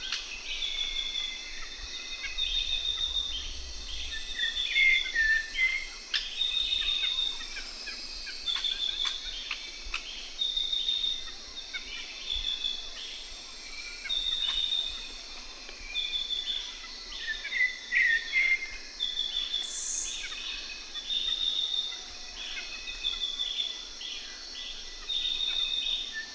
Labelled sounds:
Red-crowned Ant Tanager (Habia rubica)